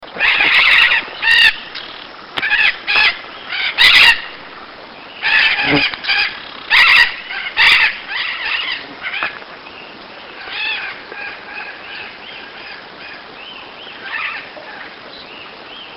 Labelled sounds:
Blue-winged Macaw (Primolius maracana)
- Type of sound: song
- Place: Gleba maior Reserva Biológica Estadual do Sassafrás, Doutor Pedrinho, Santa Catarina, Brazil
- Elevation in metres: 920
- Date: 2008-01-16 14:08
- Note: 18 individuals